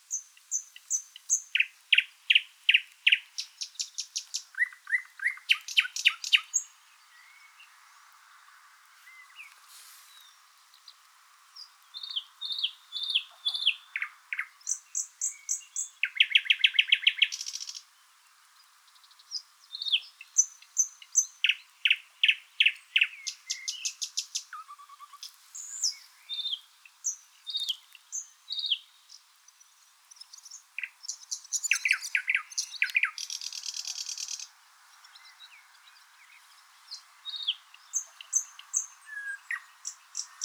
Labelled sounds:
Thrush Nightingale (Luscinia luscinia)
- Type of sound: song